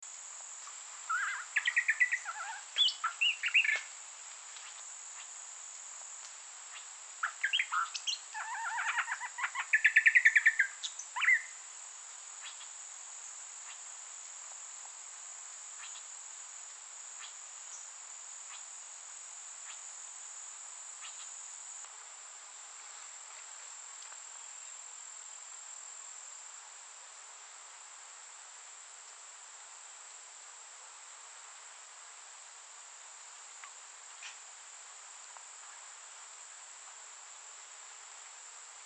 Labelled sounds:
Blue Mockingbird (Melanotis caerulescens)
- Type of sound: song
- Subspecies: caerulescens
- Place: Oaxaca, Teotitlan de Valle, Mexico
- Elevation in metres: 1800
- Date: 2015-03-29 15:23
- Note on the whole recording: Same individual as XC274855, XC274857, XC274858. Two cuts combined